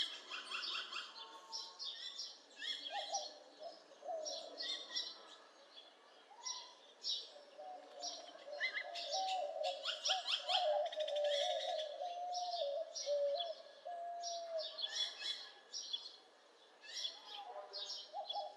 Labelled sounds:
Great-tailed Grackle (Quiscalus mexicanus)